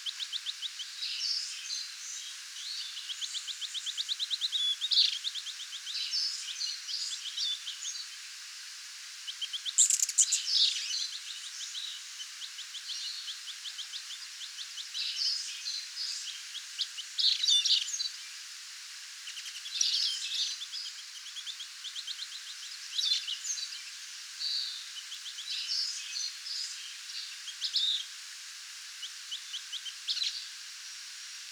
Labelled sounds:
Western Wood Pewee (Contopus sordidulus)